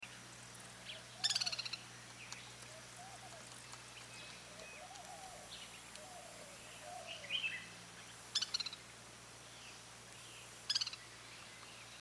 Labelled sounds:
White-naped Woodpecker (Chrysocolaptes festivus)
- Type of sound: call
- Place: Masinagudi, Tamil Nadu, India
- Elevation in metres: 950
- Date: 2010-01-25